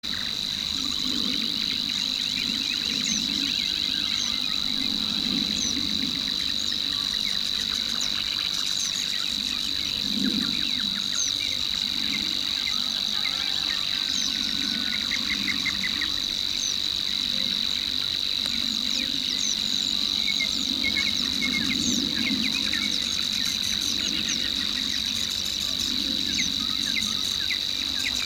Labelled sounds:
Savi's Warbler (Locustella luscinioides)
- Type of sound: song
- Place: Khvadukasy, Krasnochetayskiy rayon, Chuvashia, Russian Federation
- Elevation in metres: 60
- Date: 2017-05-27 06:00